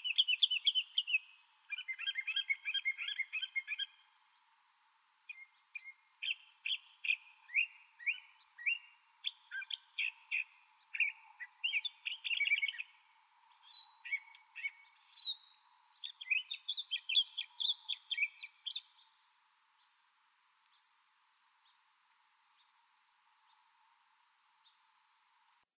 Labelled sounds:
Crissal Thrasher (Toxostoma crissale)
- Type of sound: song